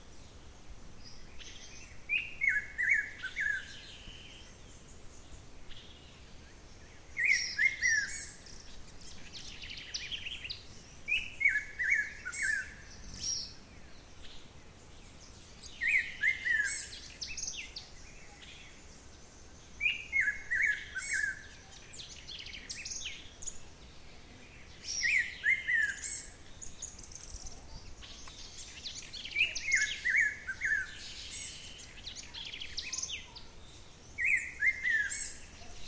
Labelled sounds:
Black-throated Grosbeak (Saltator fuliginosus)
- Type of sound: song
- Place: Itatiaia National Park, hotel Donati, Brazil
- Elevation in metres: 950
- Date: 2017-10-01 09:30